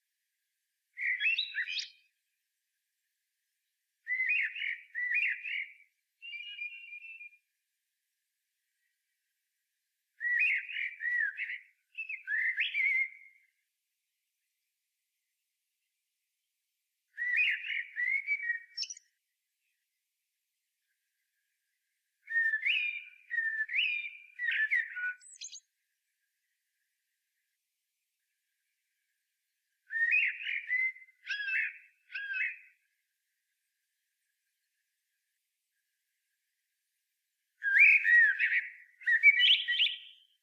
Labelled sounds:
Common Blackbird (Turdus merula)
- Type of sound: song